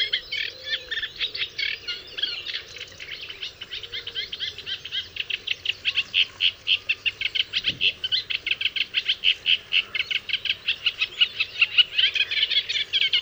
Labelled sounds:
Eurasian Reed Warbler (Acrocephalus scirpaceus)
- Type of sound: song